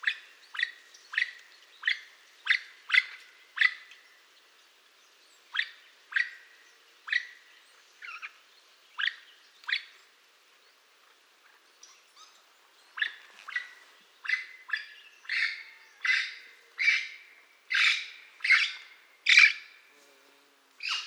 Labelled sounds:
Black-throated Magpie-Jay (Calocitta colliei)
- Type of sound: call